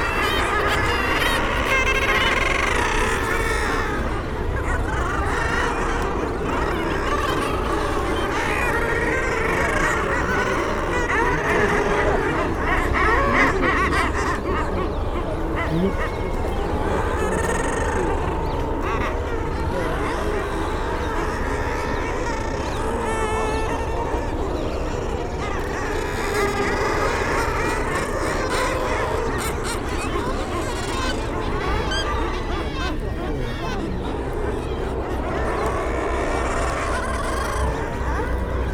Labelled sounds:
Common Murre (Uria aalge)